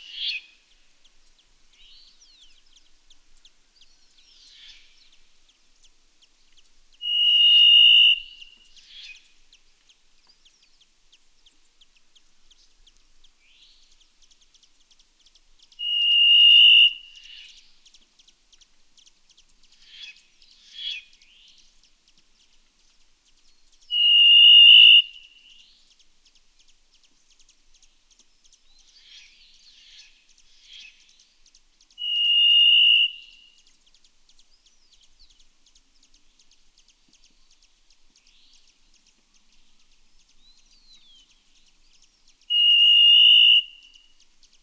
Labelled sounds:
Ocellated Quail (Cyrtonyx ocellatus)
- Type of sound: call